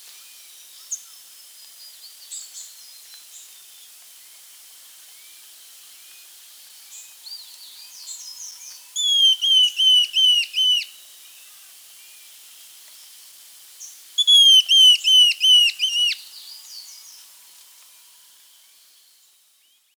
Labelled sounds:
Chestnut-crowned Becard (Pachyramphus castaneus)
- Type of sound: song